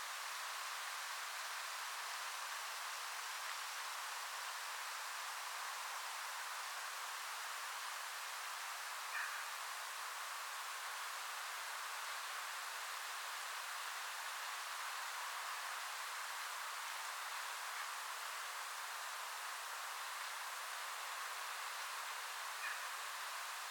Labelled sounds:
Western Jackdaw (Coloeus monedula)
- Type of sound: flight call